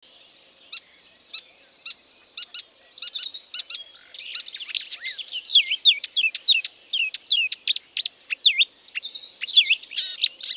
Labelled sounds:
Marsh Warbler (Acrocephalus palustris)
- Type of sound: song
- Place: Cinqueux, Oise, Picardy, France
- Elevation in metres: 30
- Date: 1993-05-25 07:00